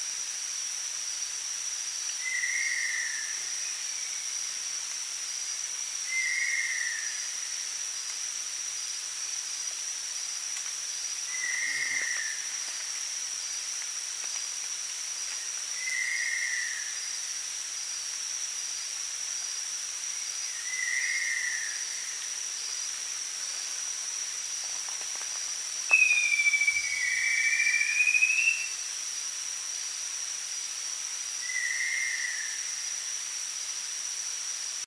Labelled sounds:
Little Tinamou (Crypturellus soui)
- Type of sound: song